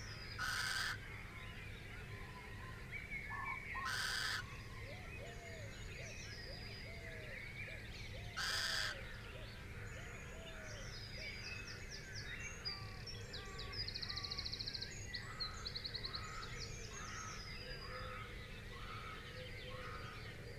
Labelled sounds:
Little Owl (Athene noctua)
- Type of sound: call